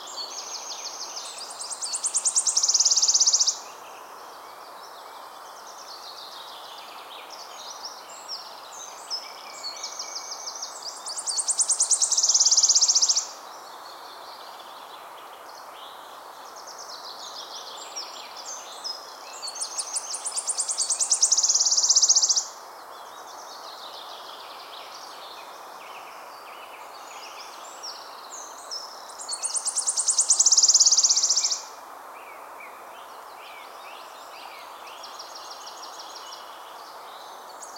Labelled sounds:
Wood Warbler (Phylloscopus sibilatrix)
- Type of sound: song